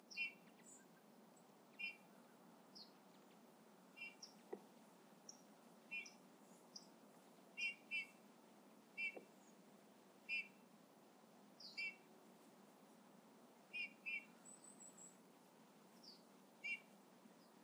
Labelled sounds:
Eurasian Bullfinch (Pyrrhula pyrrhula)
- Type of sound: call
- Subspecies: pyrrhula
- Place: Oder-Spree (near Spreenhagen), Brandenburg, Germany
- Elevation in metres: 40
- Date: 2021-10-24 08:07